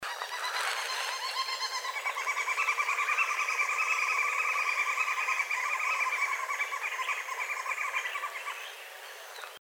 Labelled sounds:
Green Wood Hoopoe (Phoeniculus purpureus)
- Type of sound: call
- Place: Coagri, Quinhámel, Biombo, Guinea-Bissau
- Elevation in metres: 10
- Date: 2019-03-08